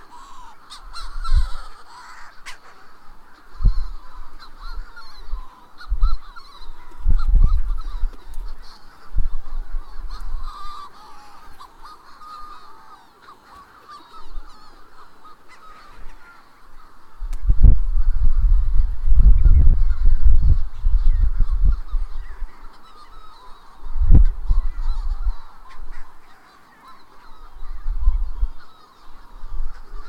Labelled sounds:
Manx Shearwater (Puffinus puffinus)